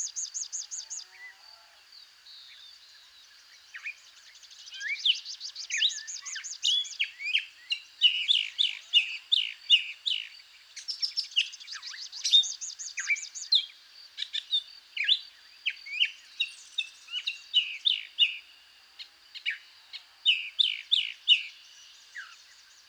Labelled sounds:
Ocellated Thrasher (Toxostoma ocellatum)
- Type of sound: song